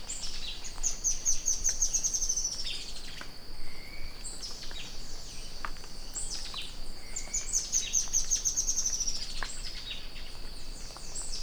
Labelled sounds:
Red-faced Spinetail (Cranioleuca erythrops)
- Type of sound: song
- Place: Vía a las Cascadas, Mindo, Pichincha, Ecuador
- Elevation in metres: 1300
- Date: 2023-11-18 06:10